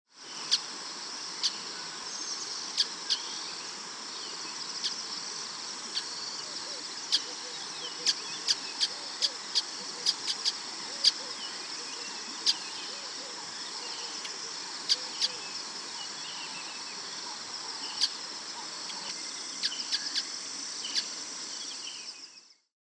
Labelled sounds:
Golden-backed Weaver (Ploceus jacksoni)
- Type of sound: call
- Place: Kilimanjaro Golf and Wildlife Estate, Usa River, Arusha, Tanzania
- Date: 2019-11-10 07:00